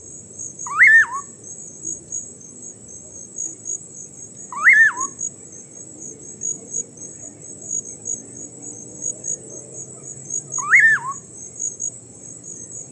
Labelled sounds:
Pauraque (Nyctidromus albicollis)
- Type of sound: song
- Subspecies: derbyanus
- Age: adult
- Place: Trilha do Boqueirão, Niterói, Rio de Janeiro, Brazil
- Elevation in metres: 0
- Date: 2022-01-27 19:30